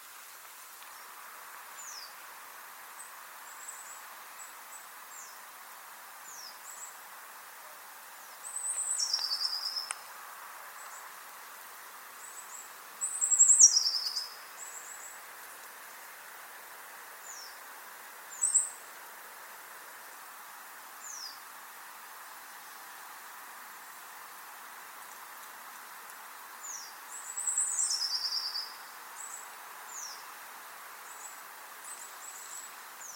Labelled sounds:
Eurasian Blue Tit (Cyanistes caeruleus)
- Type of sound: call, song
- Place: Calçada de Monte Castro, São Vicente, Braga, Portugal
- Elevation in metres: 180
- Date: 0221-09-10 11:41